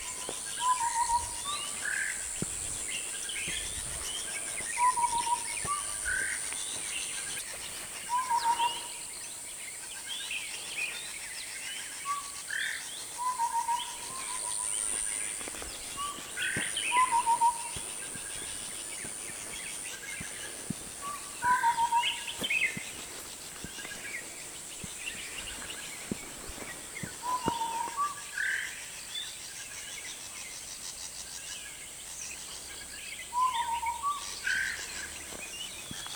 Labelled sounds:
White-browed Scimitar Babbler (Pomatorhinus schisticeps)